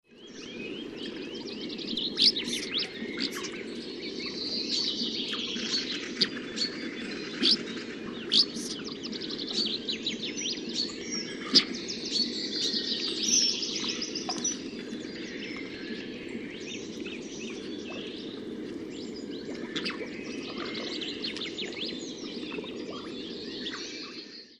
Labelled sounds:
Mandarin Duck (Aix galericulata)
- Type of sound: call, song
- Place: Bellenkrappen, Waldpark, Mannheim, Germany
- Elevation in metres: 102
- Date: 2012-03-14 06:15
- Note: Some are the same birds as in XC96992. Grunts and sneezed whistles of displaying males. Very quiet sound yet surprisingly far carrying, the lower frequencies of the 'whoop' still audible from about 50 m distance. Birds seen. Recording equipment: Telinga Pro 7 Stereo Dat Mic, Sound devices 702